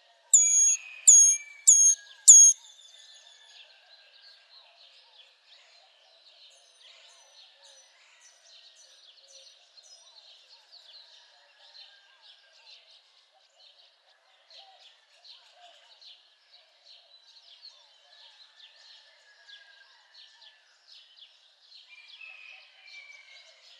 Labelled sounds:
Violet-crowned Hummingbird (Leucolia violiceps)